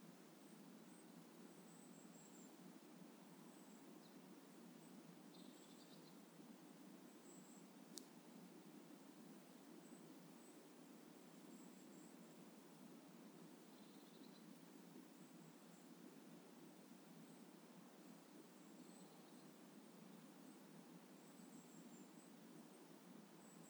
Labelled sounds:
Goldcrest (Regulus regulus)
- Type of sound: call